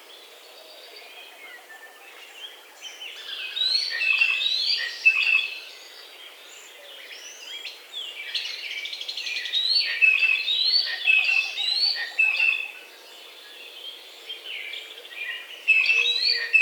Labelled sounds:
Blue Jay (Cyanocitta cristata)
- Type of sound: call